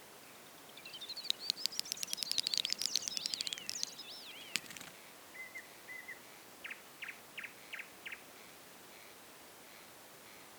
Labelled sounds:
Great Snipe (Gallinago media)
- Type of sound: song